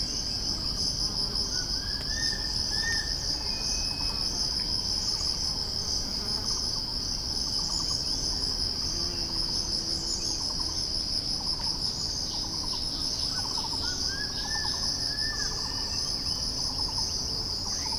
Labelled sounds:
Crested Serpent Eagle (Spilornis cheela)
- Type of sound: begging call, song
- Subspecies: hoya
- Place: Donghe Township, Taitung County, Taiwan Province, Taiwan
- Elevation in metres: 750
- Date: 2015-05-08 08:43